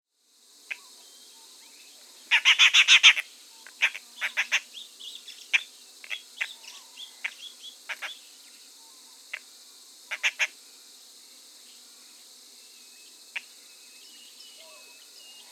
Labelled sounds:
Oriental Dollarbird (Eurystomus orientalis)
- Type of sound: call
- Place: Georgetown, Etheridge Shire, Queensland, Australia
- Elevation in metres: 260
- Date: 2022-02-01 09:00